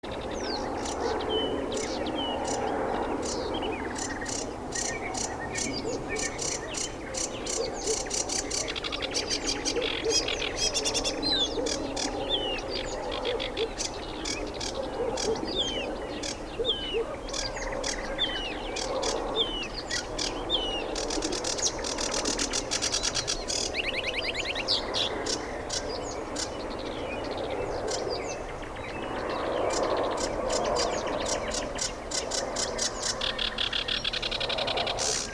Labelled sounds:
Sedge Warbler (Acrocephalus schoenobaenus)
- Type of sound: song
- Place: Poretskiy rayon, Chuvashia, Russian Federation
- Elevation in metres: 80
- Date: 2016-05-17 01:00